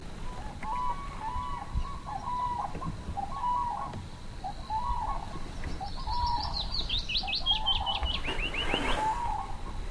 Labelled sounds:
Common Crane (Grus grus)
- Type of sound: call
- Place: Matsalu, Lihula Parish, Lääne maakond, Estonia
- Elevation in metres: 0
- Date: 2016-05-04 18:00